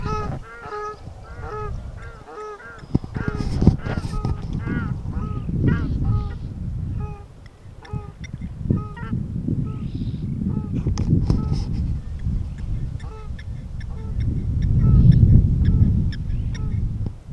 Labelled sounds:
South African Shelduck (Tadorna cana)
- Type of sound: call
- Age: adult
- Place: Meriba Quarry, Jagersfontein rd, Bloemfontein, South Africa
- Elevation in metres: 1300
- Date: 2024-03-03 09:30